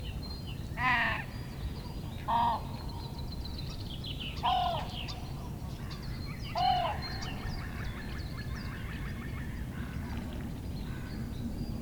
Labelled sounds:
Great Crested Grebe (Podiceps cristatus)
- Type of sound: call
- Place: Rheindelta: Bucht Sandinsel Neuer Rhein, Vorarlberg, Austria
- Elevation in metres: 400
- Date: 2021-03-12 16:30